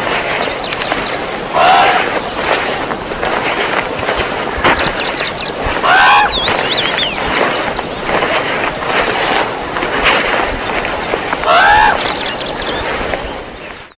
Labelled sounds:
Northern Raven (Corvus corax)
- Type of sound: call